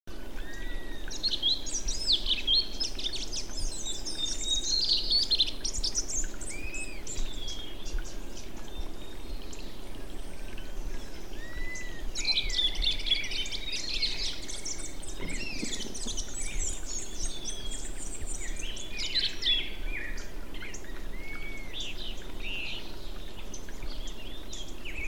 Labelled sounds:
Andean Slaty Thrush (Turdus nigriceps)
- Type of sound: song
- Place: Quebrada Shambo, Zona Reservada Laquipampa, Ferrenafe, Lambayeque, Peru
- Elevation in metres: 1400
- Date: 2006-02-18 6:47
- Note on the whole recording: Intense song activity coinciding with start of rainy season